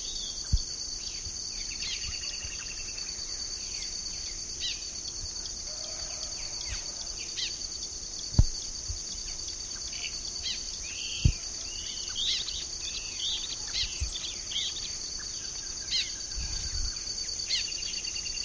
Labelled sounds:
Crimson-backed Tanager (Ramphocelus dimidiatus)
- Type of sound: call